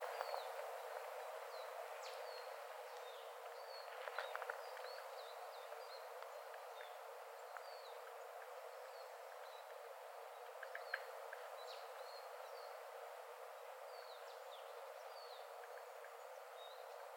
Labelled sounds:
Eurasian Siskin (Spinus spinus)
- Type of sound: call
- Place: Bobingen / Schwettinger -in Bayern, Germany
- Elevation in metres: 516
- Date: 2021-02-20